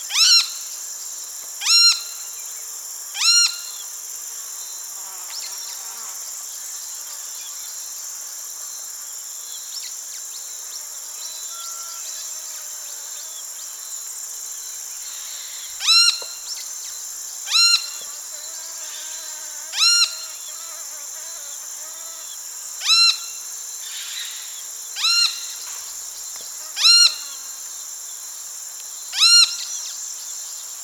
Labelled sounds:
Great Kiskadee (Pitangus sulphuratus)
- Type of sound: call